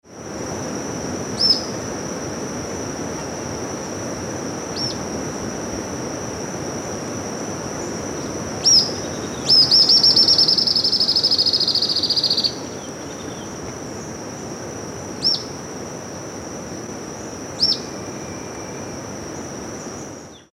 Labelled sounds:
Grey Elaenia (Myiopagis caniceps)
- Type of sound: call, song
- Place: Jujuy: PN Calilegua: Arroyo del Medio, Argentina
- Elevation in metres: 600
- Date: 2000-02-16 18:00
- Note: Tape ref. A 234-239